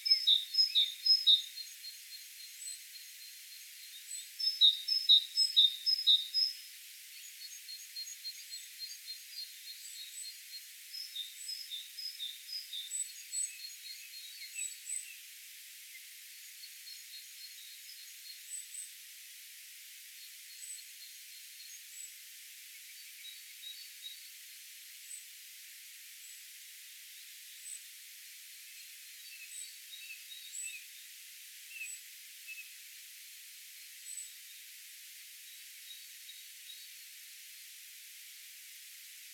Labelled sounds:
Great Tit (Parus major)
- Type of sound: song